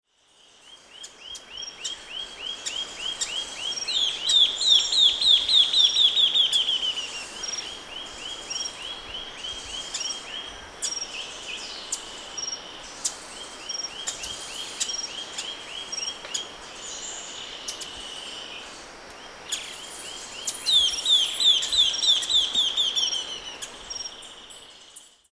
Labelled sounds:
Duida Woodcreeper (Lepidocolaptes duidae)
- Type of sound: song
- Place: bolivar, el pauji road, cinco rancho, Venezuela
- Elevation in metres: 800
- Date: 2010-12-05